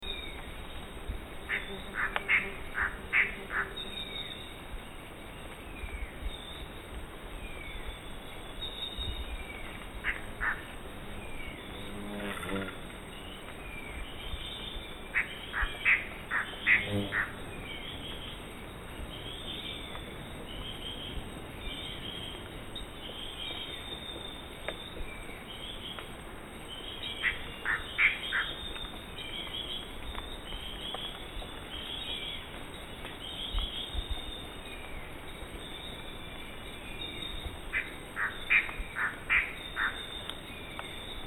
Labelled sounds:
Grey Antbird (Cercomacra cinerascens)
- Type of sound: song
- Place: Machadinho d'Oeste, Rondônia, Brazil
- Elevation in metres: 90
- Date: 2014-02-09 08:00